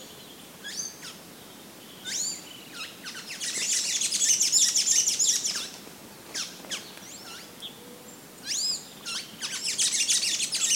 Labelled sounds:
Blue-grey Tanager (Thraupis episcopus)